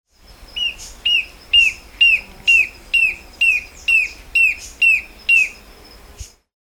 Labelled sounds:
Narrow-billed Antwren (Formicivora iheringi)
- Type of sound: Song
- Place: Caetité, Bahia., Brazil
- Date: 2010-01-20 8:40